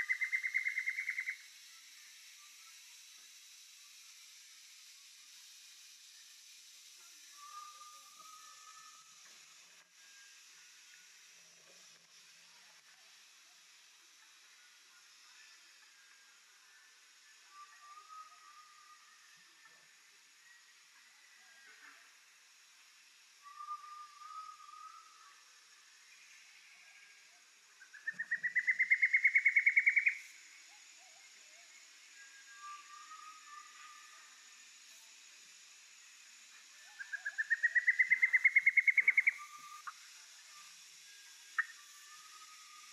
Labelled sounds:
Plumbeous Antbird (Myrmelastes hyperythrus)
- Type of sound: song